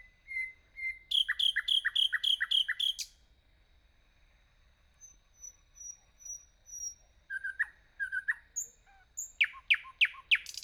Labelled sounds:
Thrush Nightingale (Luscinia luscinia)
- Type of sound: song